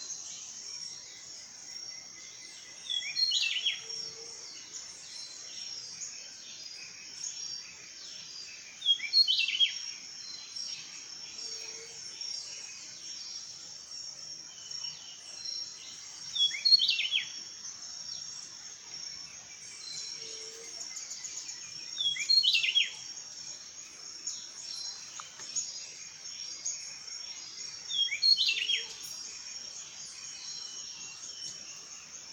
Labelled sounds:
Rufous-breasted Wren (Pheugopedius rutilus)
- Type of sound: song